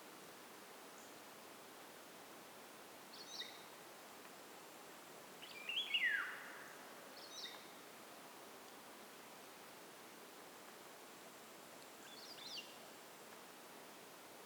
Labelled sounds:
Eurasian Golden Oriole (Oriolus oriolus)